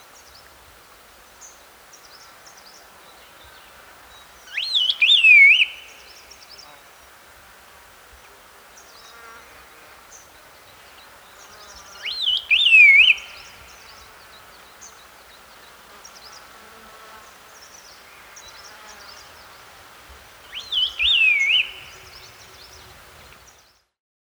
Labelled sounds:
Black-faced Laughingthrush (Trochalopteron affine)
- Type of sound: song